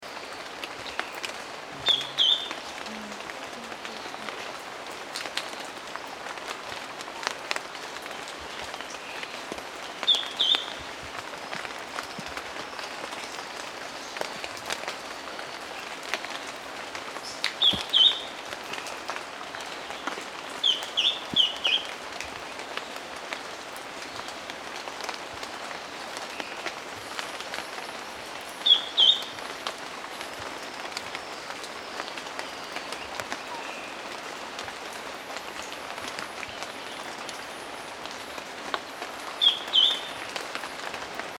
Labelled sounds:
Ferruginous Antbird (Drymophila ferruginea)
- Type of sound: song
- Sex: male
- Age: adult
- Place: Caraguatatuba, Caraguatatuba, São Paulo, Brazil
- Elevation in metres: 40
- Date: 2020-06-16 08:00